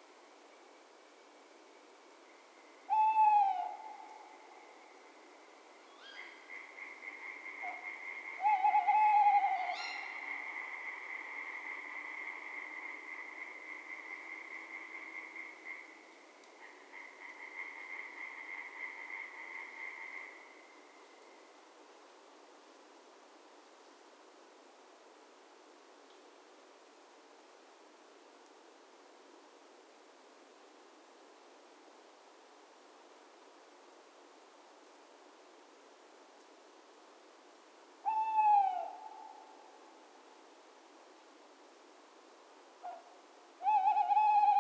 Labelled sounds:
Tawny Owl (Strix aluco)